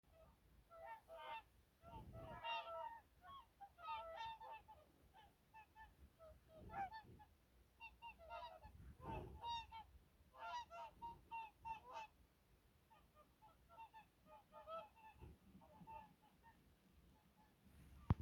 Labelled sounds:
Whooper Swan (Cygnus cygnus)
- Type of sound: flight call
- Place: Holzendorf See (near Nordwestuckermark), Brandenburg, Germany
- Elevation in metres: 50
- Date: 2022-11-24 07:30